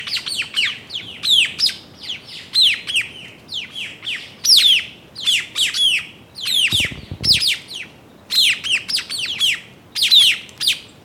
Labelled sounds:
White-capped Tanager (Sericossypha albocristata)
- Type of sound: call
- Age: adult
- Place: ECOAN Lodge, Abra Patricia, San Martin, Peru
- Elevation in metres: 2000
- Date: 2013-08-04 18:00